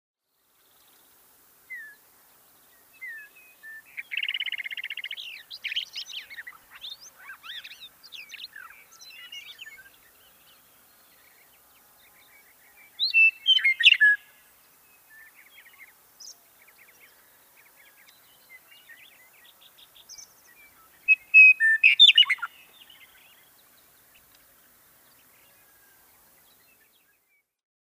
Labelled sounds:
Western Meadowlark (Sturnella neglecta)
- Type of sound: call, song
- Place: Proctor Valley Rd, San Diego County, California, United States
- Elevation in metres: 170
- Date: 2020-03-28 07:31
- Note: includes complex (whisper) song